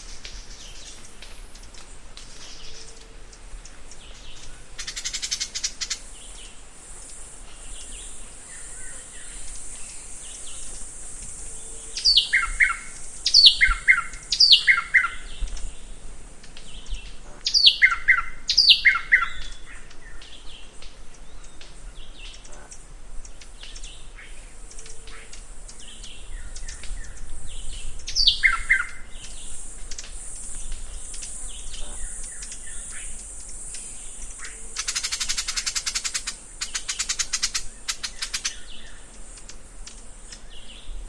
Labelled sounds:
Long-billed Wren (Cantorchilus longirostris)